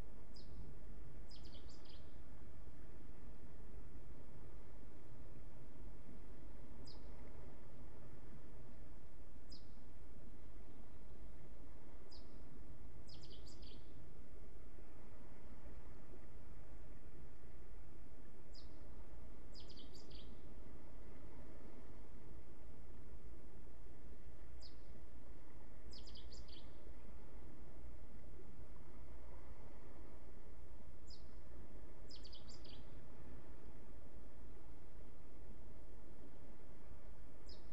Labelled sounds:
Cetti's Warbler (Cettia cetti)
- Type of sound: song